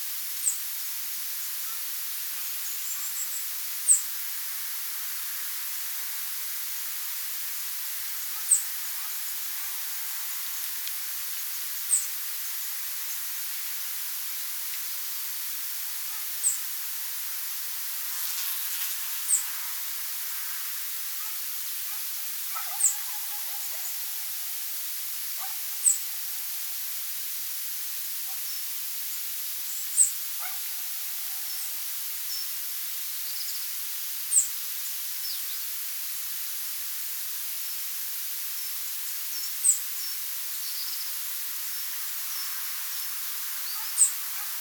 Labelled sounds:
Rock Bunting (Emberiza cia)
- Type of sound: call
- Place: Gradinje, Oprtalj, Općina Oprtalj, Istria County, Croatia
- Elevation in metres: 20
- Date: 2022-10-07 17:00